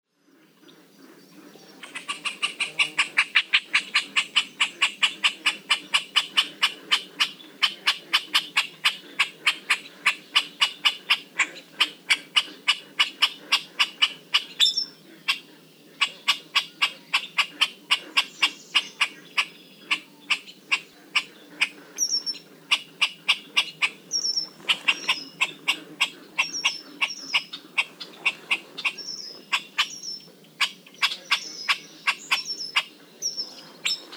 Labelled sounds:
Red-winged Blackbird (Agelaius phoeniceus)
- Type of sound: alarm call, call
- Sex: male
- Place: Baie-du-Febvre, Nicolet-Yamaska, Québec, Canada
- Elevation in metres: 10
- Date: 2016-06-18 08:50
- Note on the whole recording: One male perching in the lower branches of a tree and calling incessantly. Habitat: freshwater marsh, shrubland